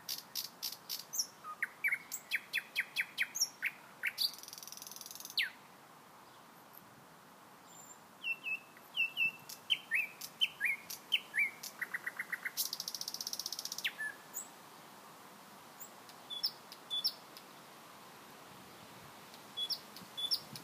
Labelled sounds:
Thrush Nightingale (Luscinia luscinia)
- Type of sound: song